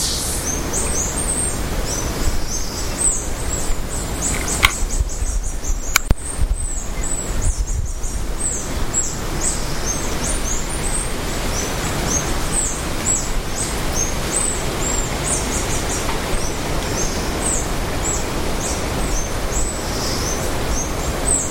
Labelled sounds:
Reddish Hermit (Phaethornis ruber)
- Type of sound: song
- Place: Timbaúba, Pernambuco, Brazil
- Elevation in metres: 440
- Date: 2012-04-01 12:13
- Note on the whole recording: Mata do Engenho Xixá, Macaparana